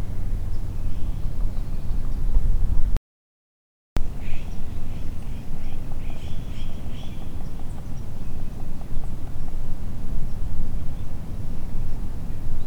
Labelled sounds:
Florida Scrub Jay (Aphelocoma coerulescens)
- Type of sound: call